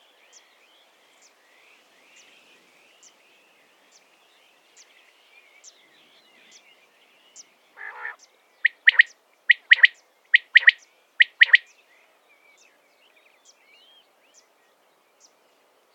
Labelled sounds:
Common Quail (Coturnix coturnix)
- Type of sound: song